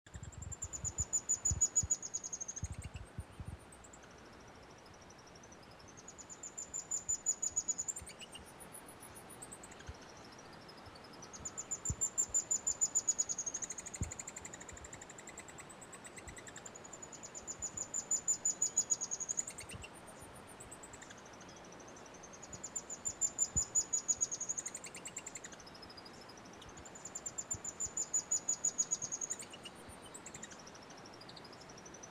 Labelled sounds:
Ash-browed Spinetail (Cranioleuca curtata)
- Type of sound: song
- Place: Fusagasuga, Vereda San Miguel, cerca al nacimiento del rio Chocho, Colombia
- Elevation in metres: 2510
- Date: 2006-12-12 07:00